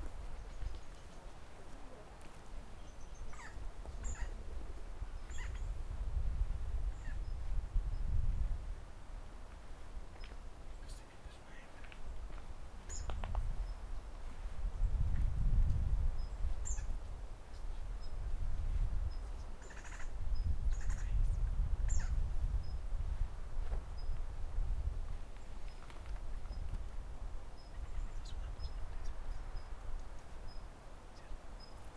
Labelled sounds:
Powerful Woodpecker (Campephilus pollens)